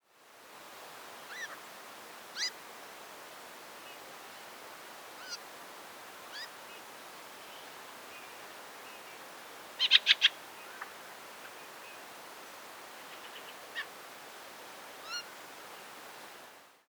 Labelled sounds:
Fieldfare (Turdus pilaris)
- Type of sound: flight call
- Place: Sääre, Torgu vald, Saaremaa, Estonia
- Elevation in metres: 10
- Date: 2022-10-24 08:30